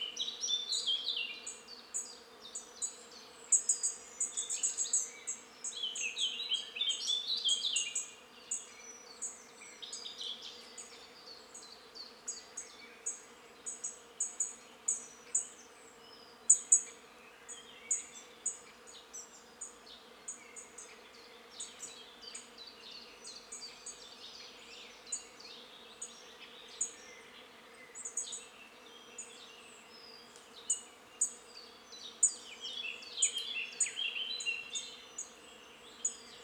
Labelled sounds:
Hawfinch (Coccothraustes coccothraustes)
- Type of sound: begging call